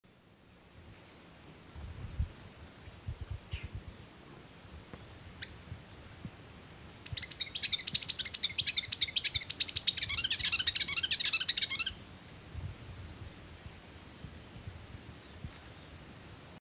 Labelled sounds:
Scarlet-bellied Mountain Tanager (Anisognathus igniventris)
- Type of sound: song
- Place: Fusagasuga, Vereda San Miguel, cerca al nacimiento del rio Chocho, Colombia
- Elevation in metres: 2510
- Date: 2006-12-12 08:00